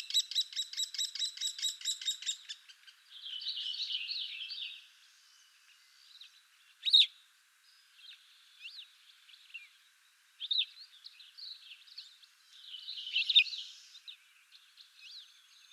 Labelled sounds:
Cassin's Finch (Haemorhous cassinii)
- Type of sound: call